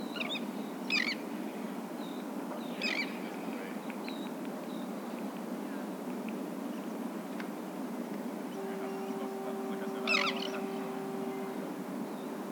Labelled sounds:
Elegant Tern (Thalasseus elegans)
- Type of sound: call